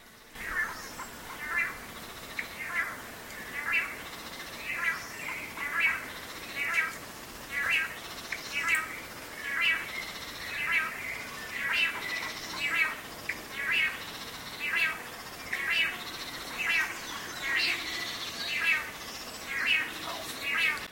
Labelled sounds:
Long-tailed Manakin (Chiroxiphia linearis)
- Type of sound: call, males dancing call
- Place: Cerro Guanacaure, Dept. of Choluteca, Honduras
- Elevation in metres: 850
- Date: 2019-05-06 13:30